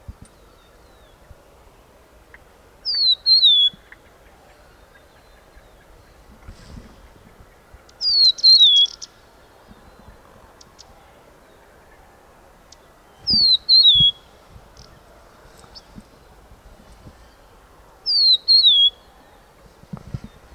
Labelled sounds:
Rufous-naped Lark (Mirafra africana)